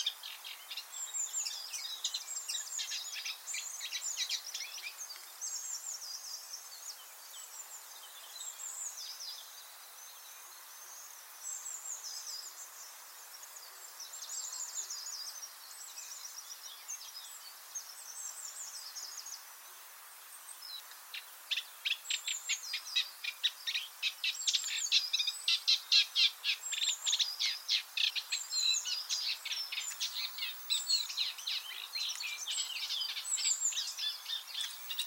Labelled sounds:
Eurasian Reed Warbler (Acrocephalus scirpaceus)
- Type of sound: song